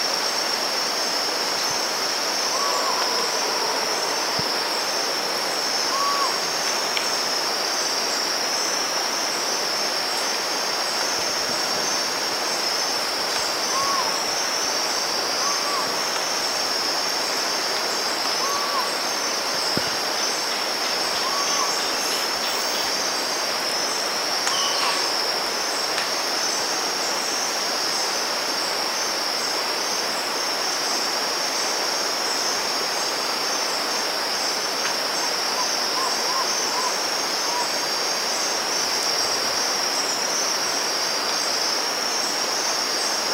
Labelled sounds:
Collared Forest Falcon (Micrastur semitorquatus)
- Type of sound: song